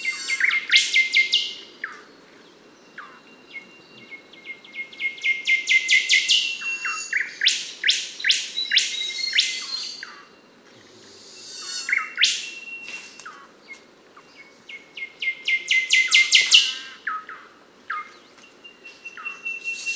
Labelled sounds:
Regent Whistler (Pachycephala schlegelii)
- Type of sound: song